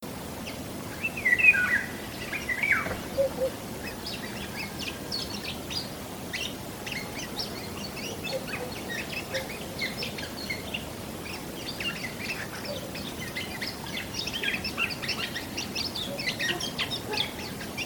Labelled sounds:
Eurasian Golden Oriole (Oriolus oriolus)
- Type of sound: song
- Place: Kuligow, Mazowieckie region, Poland
- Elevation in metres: 60
- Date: 2009-08-19